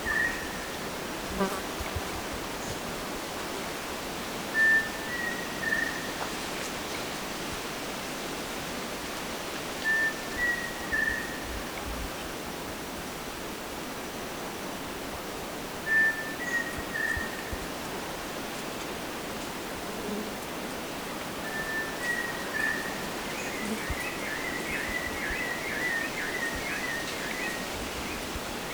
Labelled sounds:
Pheasant Cuckoo (Dromococcyx phasianellus)
- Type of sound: song